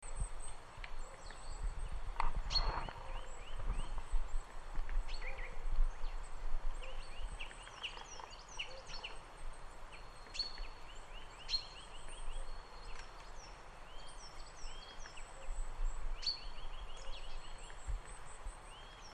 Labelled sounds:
Great Tit (Parus major)
- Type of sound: call
- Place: Königstuhl Heidelberg, Germany
- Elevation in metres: 550
- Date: 2016-12-11 13:30